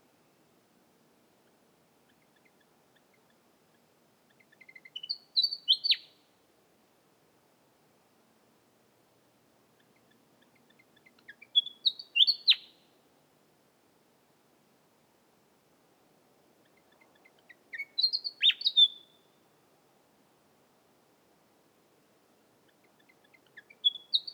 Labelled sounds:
Willie Wagtail (Rhipidura leucophrys)
- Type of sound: song